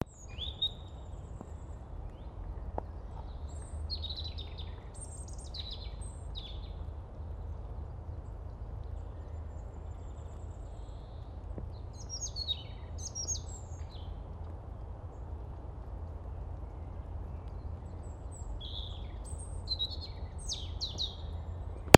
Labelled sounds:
European Robin (Erithacus rubecula)
- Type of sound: song
- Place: Davydiv, Pustomytivs'kyi district, L'vivs'ka oblast, Ukraine
- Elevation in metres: 340
- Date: 2021-04-12 14:00